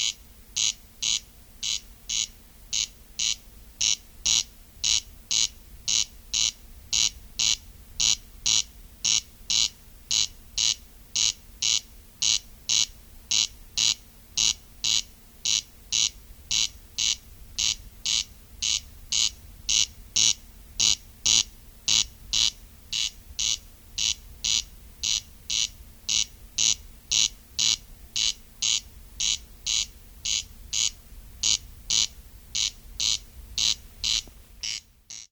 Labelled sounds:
Corn Crake (Crex crex)
- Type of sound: song